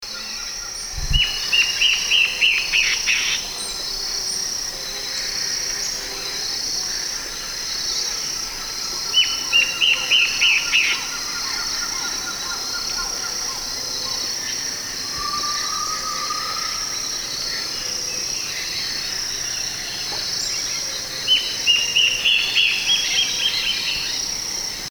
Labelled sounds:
Yellow-breasted Warbling Antbird (Hypocnemis subflava)
- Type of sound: song
- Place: Extrema, Bolivia
- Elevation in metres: 260
- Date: 2019-08-19 07:16